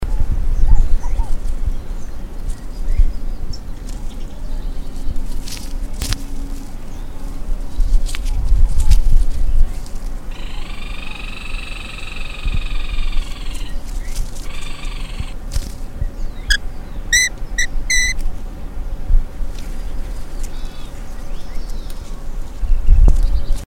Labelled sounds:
Buffy Hummingbird (Leucippus fallax)
- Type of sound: song
- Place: Cabo de la Vela (Guajira), Colombia
- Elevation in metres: 50
- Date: 2005-07-26 08:00